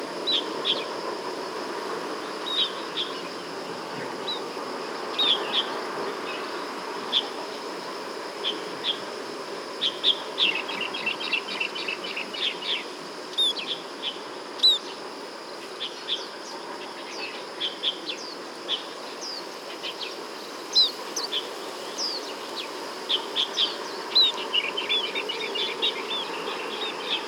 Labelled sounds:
Scaly-breasted Munia (Lonchura punctulata)
- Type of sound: call
- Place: Jiji Township, Taiwan
- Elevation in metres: 240
- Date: 2020-09-18 08:00